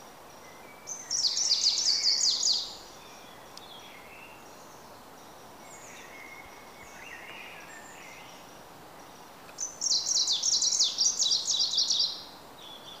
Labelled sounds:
Greenish Warbler (Phylloscopus trochiloides)
- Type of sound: song
- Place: L'vivs'ka city council (near L'viv), Lviv Oblast, Ukraine
- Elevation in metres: 320
- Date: 2018-05-29 07:30